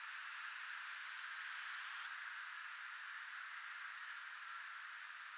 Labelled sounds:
Tree Pipit (Anthus trivialis)
- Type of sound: flight call, nocturnal flight call
- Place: Aljarafe (near Sanlúcar la Mayor), Sevilla, Andalucía, Spain
- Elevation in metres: 140
- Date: 2023-09-08 06:10